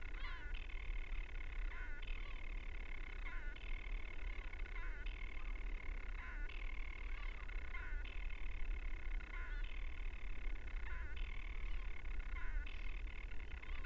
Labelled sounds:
European Storm Petrel (Hydrobates pelagicus)
- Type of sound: song